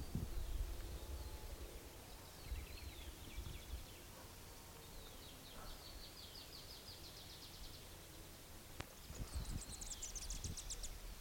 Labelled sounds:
Golden-bellied Starfrontlet (Coeligena bonapartei)
- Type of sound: song